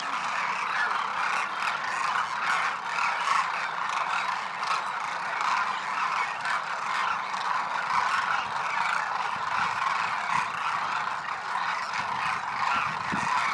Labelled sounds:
Demoiselle Crane (Grus virgo)
- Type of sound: call
- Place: Khichan, Jodhpur, Rajasthan, India
- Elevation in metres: 240
- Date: 2023-01-18 15:00
- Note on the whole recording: Cacophony of sound produced by ca. 3,000 individuals (presumably including both sexes and adults and young birds)